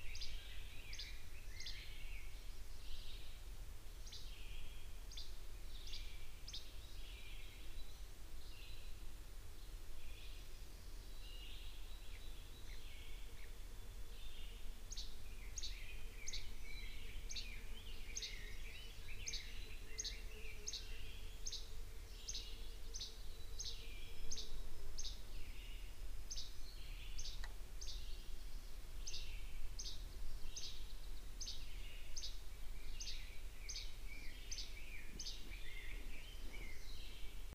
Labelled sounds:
Least Flycatcher (Empidonax minimus)
- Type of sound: song